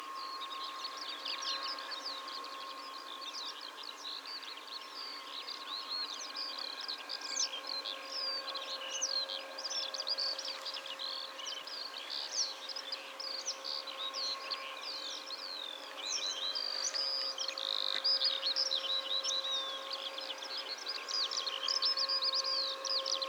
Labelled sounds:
Western Yellow Wagtail (Motacilla flava)
- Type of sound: flight call, rolled calls
- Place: Davron, Yvelines, Île-de-France, France
- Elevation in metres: 110
- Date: 2020-04-11 07:00